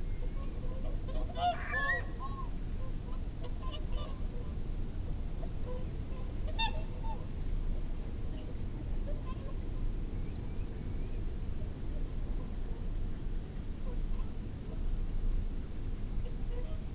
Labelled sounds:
Whooper Swan (Cygnus cygnus)